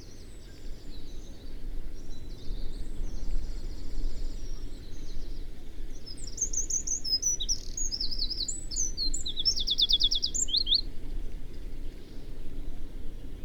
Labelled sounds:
Eurasian Wren (Troglodytes troglodytes)
- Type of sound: song